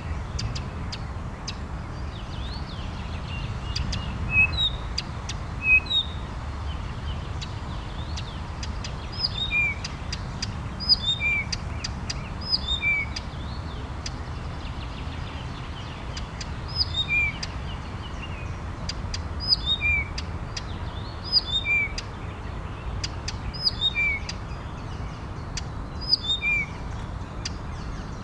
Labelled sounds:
Blyth's Reed Warbler (Acrocephalus dumetorum)
- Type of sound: song